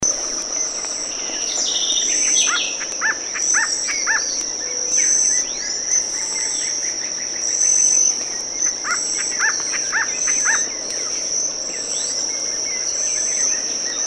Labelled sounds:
Rio Branco Antbird (Cercomacra carbonaria)
- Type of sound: song
- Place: Roraima. Rio Uraricoera. Ferry on RR-319, Brazil
- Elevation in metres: 70
- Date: 2001-07-13 07:00
- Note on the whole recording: Track beside river on east side of ferry - riverine vegetation - three takes, first natural, rest after playback - male on mic, 7-8m away at end, female further off